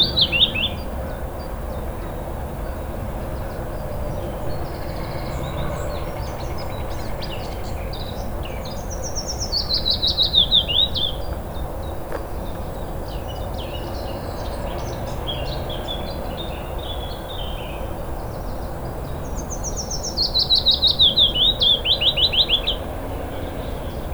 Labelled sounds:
Willow Warbler (Phylloscopus trochilus)
- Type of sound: song